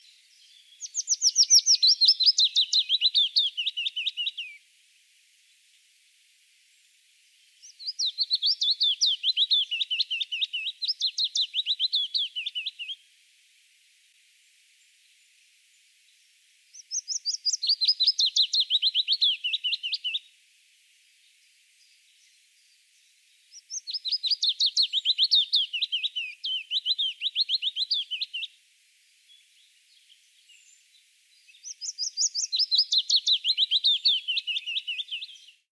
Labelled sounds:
Willow Warbler (Phylloscopus trochilus)
- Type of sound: song
- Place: Chablais de Cudrefin, VD, Switzerland
- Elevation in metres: 420
- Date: 2014-04-05 16:00